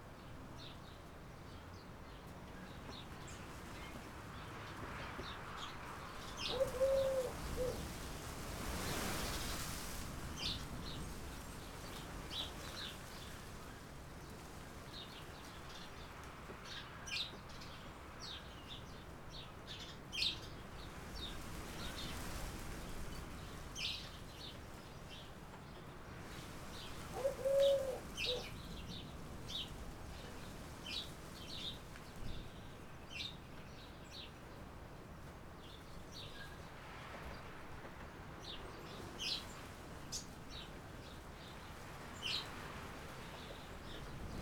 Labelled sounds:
Eurasian Collared Dove (Streptopelia decaocto)
- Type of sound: call